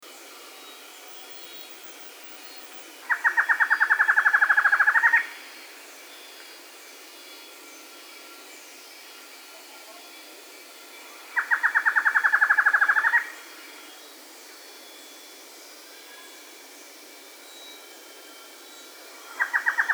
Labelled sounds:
Acre Antshrike (Thamnophilus divisorius)
- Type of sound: song
- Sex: male
- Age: adult
- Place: Mâncio Lima, Acre, Brazil
- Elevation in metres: 400
- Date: 2019-08-18 09:00
- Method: in the hand